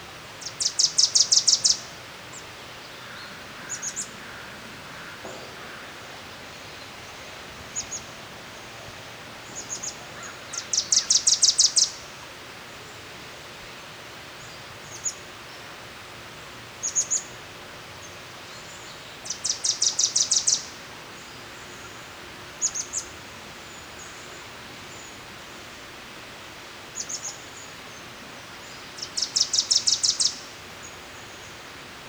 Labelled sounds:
Wilson's Warbler (Cardellina pusilla)
- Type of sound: song
- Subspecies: chryseola
- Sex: male
- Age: adult
- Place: Los Gatos, Santa Clara County, California, United States
- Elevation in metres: 360
- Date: 2020-04-07 08:00
- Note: Light high-pass filtering, with a nearby creek providing the noise